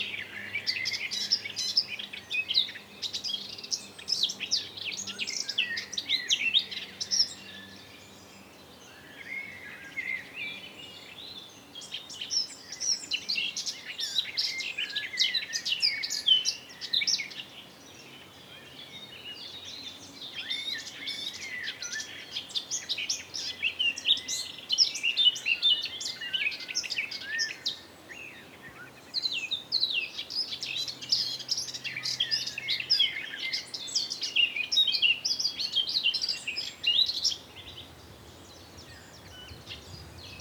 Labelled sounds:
Eurasian Blackcap (Sylvia atricapilla)
- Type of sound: song